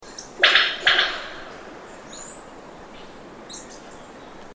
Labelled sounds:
Black Sicklebill (Epimachus fastosus)
- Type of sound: song?
- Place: Arfak Mountains, Indonesia
- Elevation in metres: 1600
- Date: 2009-08-10